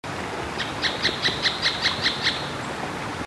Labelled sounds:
Dot-fronted Woodpecker (Veniliornis frontalis)
- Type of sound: call
- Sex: male
- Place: Chuquisaca: Portillo, Bolivia
- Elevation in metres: 2600
- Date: 1995-04-10
- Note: Collected (CBF 02782). Ref: NK CXIIA 206